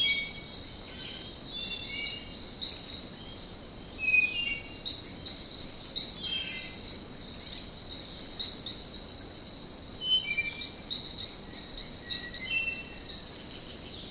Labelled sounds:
Speckled Nightingale-Thrush (Catharus maculatus)